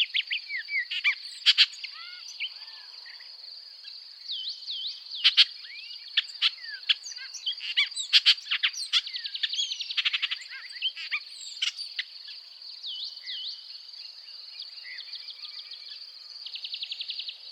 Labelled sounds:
Bullock's Oriole (Icterus bullockii)